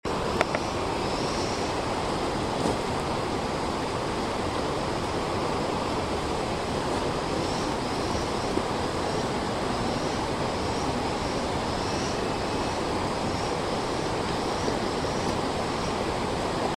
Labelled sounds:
Torrent-lark (Grallina bruijnii)
- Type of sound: call
- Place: Dablin Creek, Tabubil, Western Province, Papua New Guinea
- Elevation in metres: 850
- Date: 2014-06-28 08:30
- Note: This call is amazing as the frequency cuts right through the white noise of the rushing creek, clearly a special adaptation to this habitat so they can have auditory contact